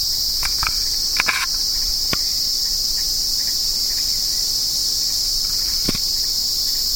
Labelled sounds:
Lettered Aracari (Pteroglossus inscriptus)
- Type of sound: call
- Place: Timbaúba, Pernambuco, Brazil
- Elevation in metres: 440
- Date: 2012-04-02 14:05